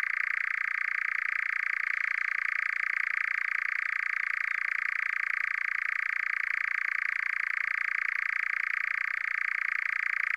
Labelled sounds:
European Nightjar (Caprimulgus europaeus)
- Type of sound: song